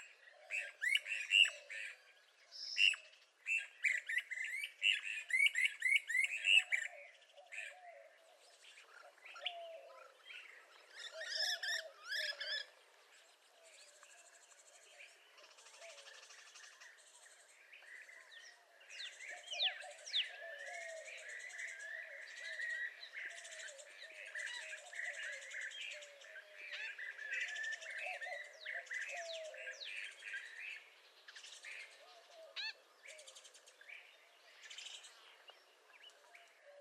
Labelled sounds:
Brown-crested Flycatcher (Myiarchus tyrannulus)
- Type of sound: call